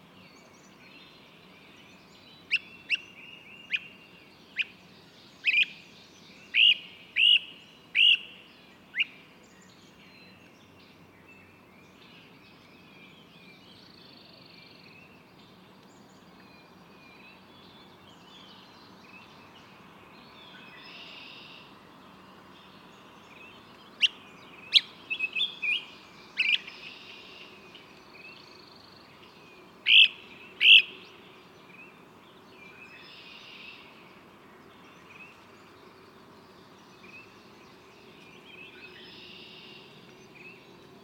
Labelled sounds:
Great Crested Flycatcher (Myiarchus crinitus)
- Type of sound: call